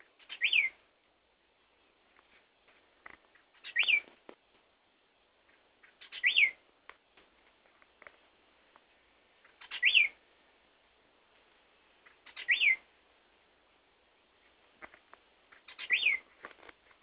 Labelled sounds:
Marsh Babbler (Pellorneum palustre)
- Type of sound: song
- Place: Dibru Saikhowa National Park, Assam, India
- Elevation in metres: 120
- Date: 2007-12-23 13:30